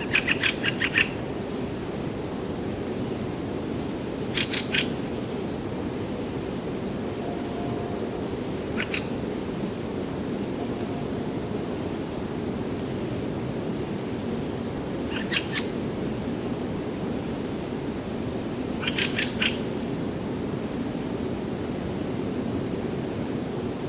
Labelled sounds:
Fieldfare (Turdus pilaris)
- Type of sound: call